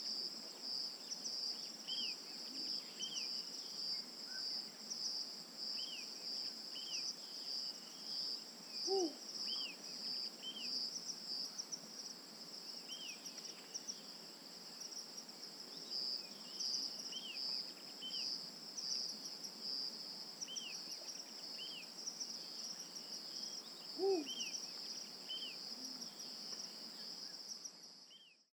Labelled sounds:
Greyish Eagle-Owl (Bubo cinerascens)
- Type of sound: call